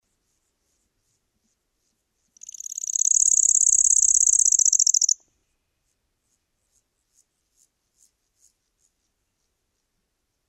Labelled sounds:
Lanceolated Warbler (Locustella lanceolata)
- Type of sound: song
- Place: Hulunbeier Shi, Neimenggu Zizhiqu, China
- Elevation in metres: 730
- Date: 2017-07-06 21:00
- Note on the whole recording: Not edited. Part of a longer recording. Bird sitting still & singing from about 1.5 metres up dense grass and scrub. Locally common